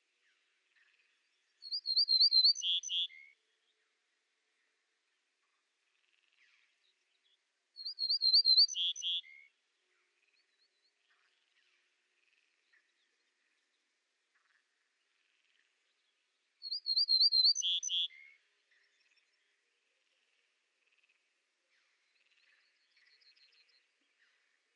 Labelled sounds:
Ortolan Bunting (Emberiza hortulana)
- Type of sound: song